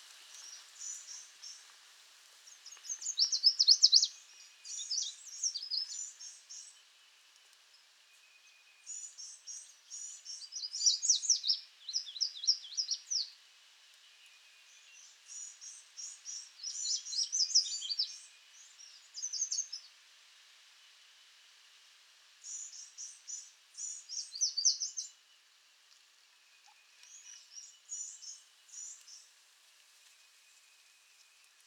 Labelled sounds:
American Yellow Warbler (Setophaga aestiva)
- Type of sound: song